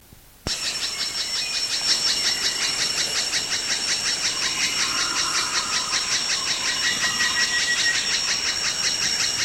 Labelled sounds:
Little Spiderhunter (Arachnothera longirostra)
- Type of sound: call
- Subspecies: buettikoferi
- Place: Sabah; Danum Valley, near the Bole River, Malaysia
- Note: Previously published on AVoCet as AV4833. Certainty: 100%. ID determined by: not specifically indicated; recordist normally sees birds recorded and indicates if any question [Ed.: very close match to XC 19076]. GPS: rough estimate from Google Earth. Recorded Sep 1990